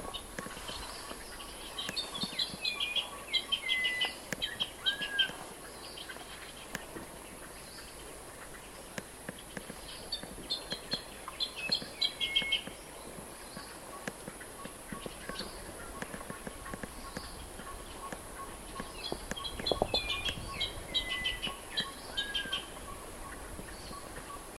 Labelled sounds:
Mountain Illadopsis (Illadopsis pyrrhoptera)
- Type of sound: call